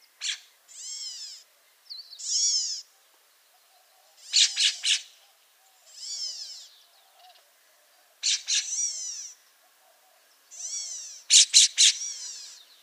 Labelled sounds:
California Scrub Jay (Aphelocoma californica)
- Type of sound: call